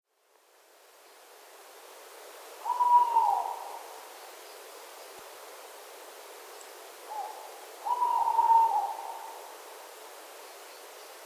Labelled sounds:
Tawny Owl (Strix aluco)
- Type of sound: song
- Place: Naturpark Stromberg-Heuchelberg, Baden-Württemberg, Germany
- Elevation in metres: 400
- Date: 2014-10-17
- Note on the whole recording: Dusk in mixed forest